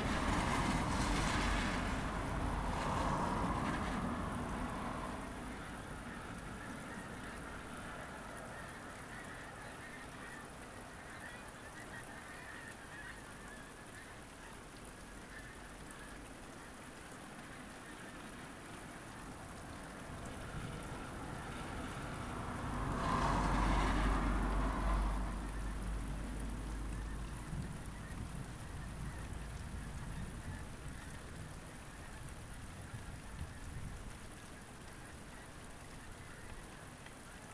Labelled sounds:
Pink-footed Goose (Anser brachyrhynchus)